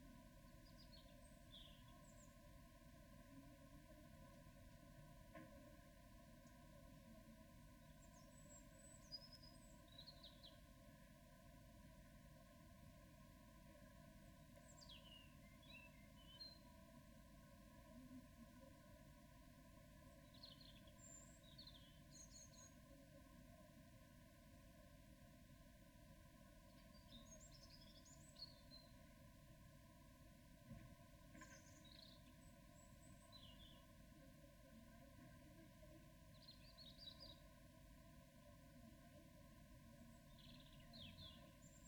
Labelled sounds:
Common Blackbird (Turdus merula)